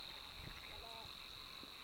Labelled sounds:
Little Egret (Egretta garzetta)
- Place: Noyelles-sur-Mer, Somme, Hauts-de-France, France
- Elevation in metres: 10
- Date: 2020-04-24 22:16